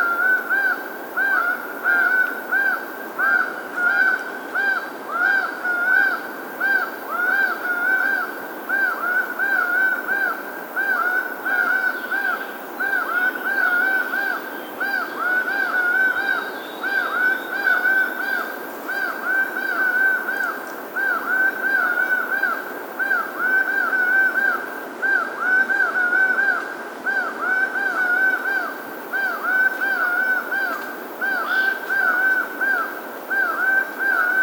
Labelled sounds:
Laughing Falcon (Herpetotheres cachinnans)
- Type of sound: song